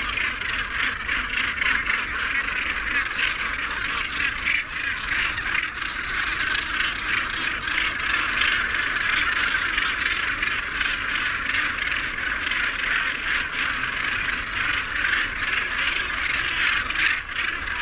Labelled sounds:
Northern Gannet (Morus bassanus)